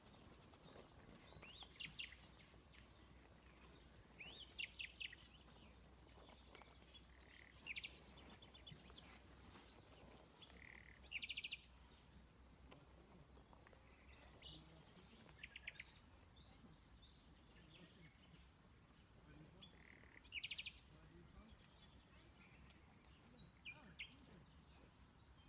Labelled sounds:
Common Nightingale (Luscinia megarhynchos)
- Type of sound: song